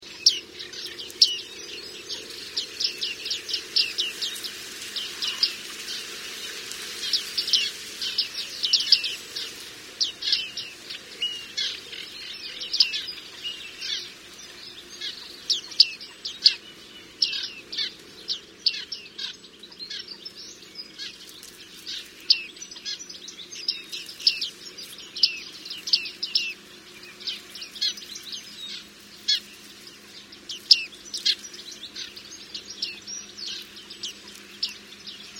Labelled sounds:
Bearded Reedling (Panurus biarmicus)
- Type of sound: call, flight call
- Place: Torres de Segre, Segrià, Catalunya, Spain
- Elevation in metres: 120
- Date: 2021-06-26 09:00